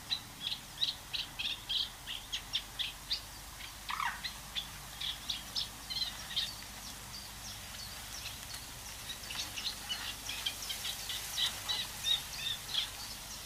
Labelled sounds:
African Reed Warbler (Acrocephalus baeticatus)
- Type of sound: song